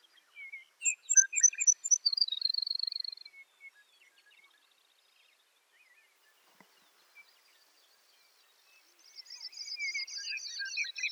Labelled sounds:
Baird's Sparrow (Centronyx bairdii)
- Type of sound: song